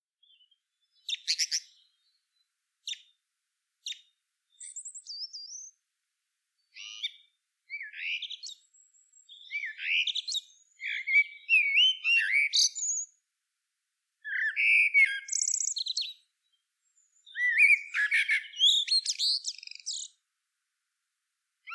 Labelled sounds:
Common Blackbird (Turdus merula)
- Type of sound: song, subsong
- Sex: male
- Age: adult
- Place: Essen-Werden, Ruhrgebiet, Nordrhein-Westfalen, Germany
- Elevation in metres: 100
- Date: 2018-01-27 07:20
- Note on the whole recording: 2 - FA17